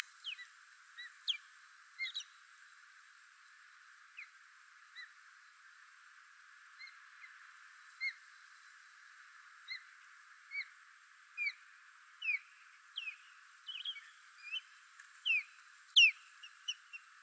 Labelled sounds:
Western Osprey (Pandion haliaetus)
- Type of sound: alarm call, call
- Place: North Carolina (near Manteo), Dare County, North Carolina, United States
- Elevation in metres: 0
- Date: 2017-04-04 13:30